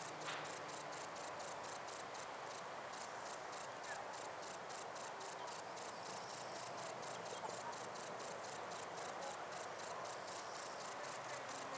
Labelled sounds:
Grey Bush-Cricket (Platycleis albopunctata)
- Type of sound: calling song